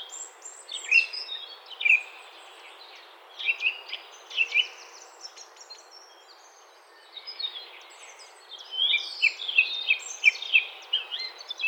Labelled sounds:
Song Thrush (Turdus philomelos)
- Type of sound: song